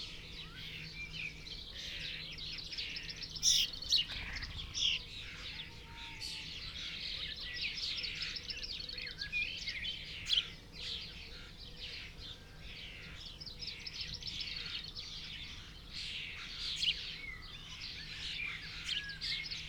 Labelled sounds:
Common Starling (Sturnus vulgaris)